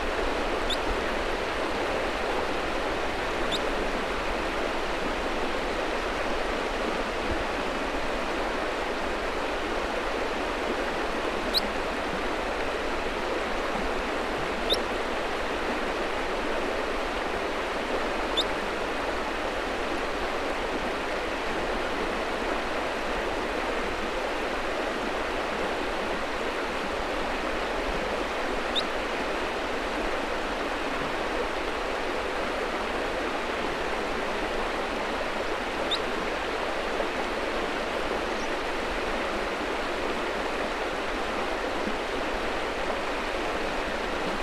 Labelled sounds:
Double-banded Plover (Charadrius bicinctus)
- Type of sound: alarm call
- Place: Omarama, Waitaki District, Canterbury, New Zealand
- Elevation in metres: 400
- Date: 2018-01-22 07:00